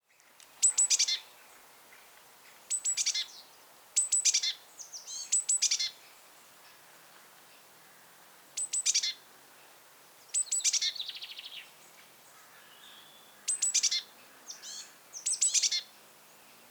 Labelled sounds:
Great Tit (Parus major)
- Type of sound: alarm call
- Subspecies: major
- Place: Montirat, Tarn, Occitanie, France
- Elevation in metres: 300
- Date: 2017-02-25 17:25